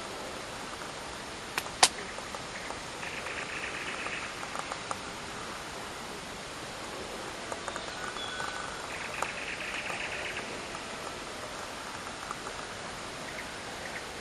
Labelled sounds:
Thrush Nightingale (Luscinia luscinia)
- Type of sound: song